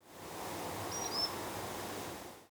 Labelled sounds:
Common Sandpiper (Actitis hypoleucos)
- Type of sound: nocturnal flight call
- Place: Ballan-Miré, Indre-et-Loire, Centre, France
- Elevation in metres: 90
- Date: 2021-08-21 03:00
- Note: High-pass filtered (1000Hz, 6dB). fr-2le + em172